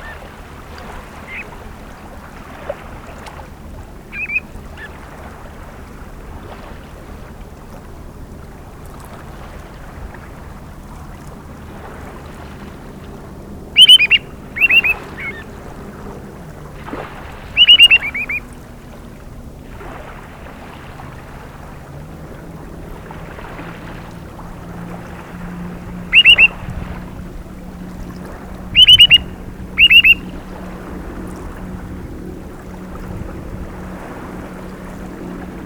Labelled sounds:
Terek Sandpiper (Xenus cinereus)